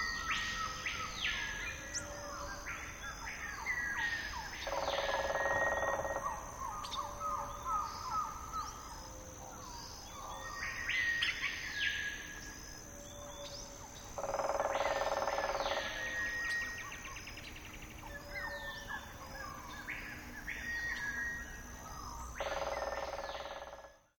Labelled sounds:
Green-backed Trogon (Trogon viridis)
- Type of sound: song